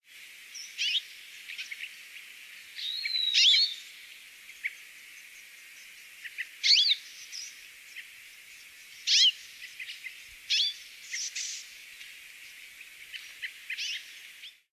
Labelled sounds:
Thick-billed Siskin (Spinus crassirostris)
- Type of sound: call
- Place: Llanganuco lake area, Ancash, Peru
- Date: 2008-07-24 11:00
- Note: ID certainty 80%. (Archiv. tape 531 side A track 120 seq. A)